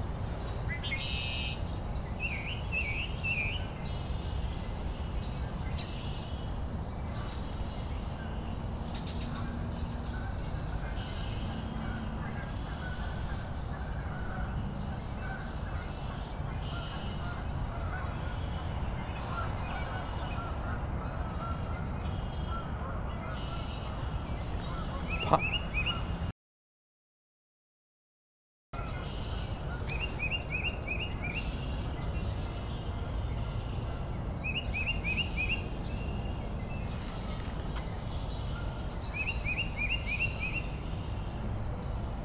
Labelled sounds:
Tufted Titmouse (Baeolophus bicolor)